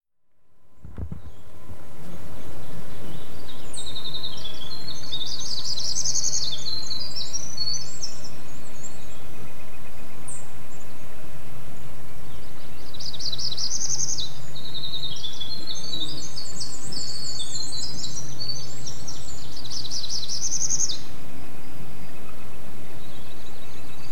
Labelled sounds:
Winter Wren (Troglodytes hiemalis)
- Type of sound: song
- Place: Hazelgreen Road, Canada
- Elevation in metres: 30
- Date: 2020-05-22 06:56